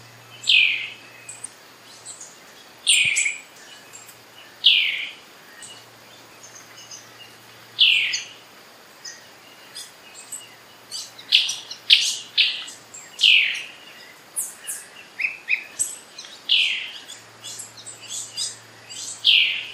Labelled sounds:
Spot-backed Antshrike (Hypoedaleus guttatus)
- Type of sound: call
- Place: São Bento do Sul, Estrada do tropeiro, Santa Catarina, Brazil
- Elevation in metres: 120
- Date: 2022-05-14 13:00